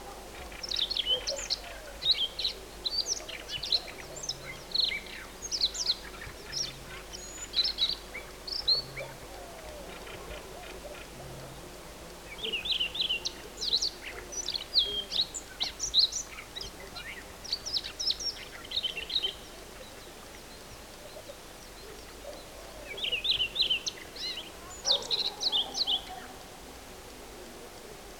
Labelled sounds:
Siberian Rubythroat (Calliope calliope)
- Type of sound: song